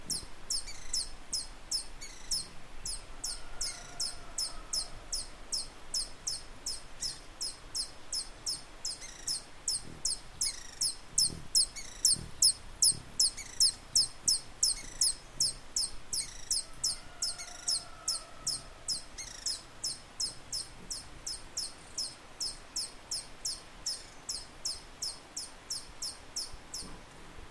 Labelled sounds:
Scale-throated Hermit (Phaethornis eurynome)
- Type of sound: flight call
- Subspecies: eurynome
- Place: Rio Bonito de Baixo - Nova Friburgo - RJ, Brazil
- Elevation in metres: 850
- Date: 2017-06-10 09:30